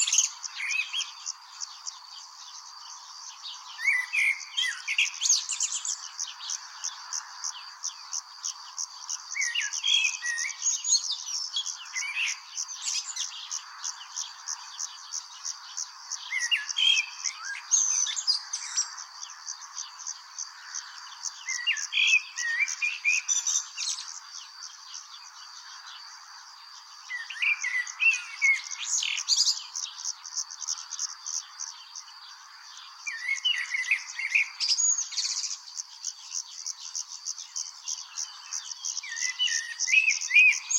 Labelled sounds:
Common Blackbird (Turdus merula)